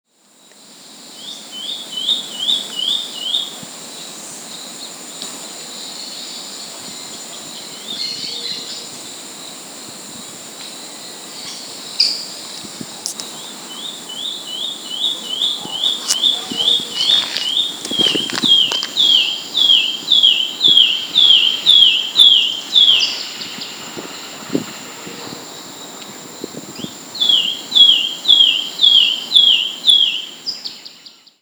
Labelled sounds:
Scrub Greenlet (Hylophilus flavipes)
- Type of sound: song
- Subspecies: viridiflavus
- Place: Playa del Rey wetlands, Puntarenas, Costa Rica
- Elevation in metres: 10
- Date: 2016-08-28 13:30
- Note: Bird alternating songs, one times it did one, later the second type, on this recording I got it alternating right after the first song